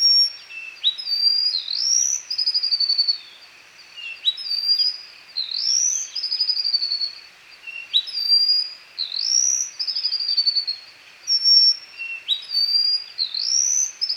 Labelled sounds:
Mountain Wagtail (Motacilla clara)